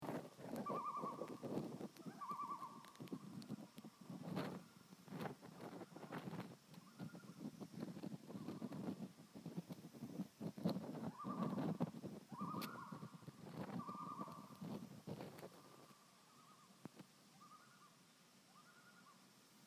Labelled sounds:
Common Loon (Gavia immer)
- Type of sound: call, song
- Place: Arrow Lake, Unorganized, Kenora District, Ontario, Canada
- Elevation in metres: 340
- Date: 2015-08-17 23:30
- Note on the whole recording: Multiple loons creating a chorus. Closest bird likely within 100m